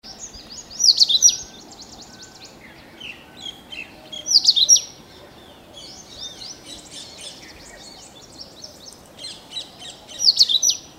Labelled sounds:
Indian Robin (Copsychus fulicatus)
- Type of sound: song
- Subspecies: cambaiensis
- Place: The Estate, Sultanpur, Delhi, India
- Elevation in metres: 200
- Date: 2011-03-12